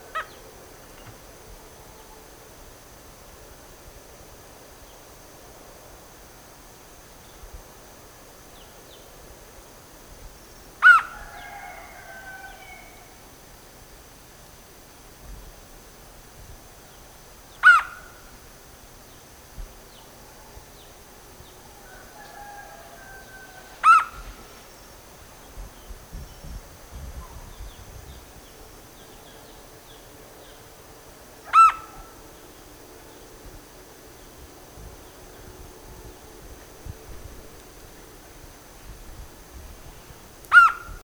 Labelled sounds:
Cuban Pygmy Owl (Glaucidium siju)
- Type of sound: call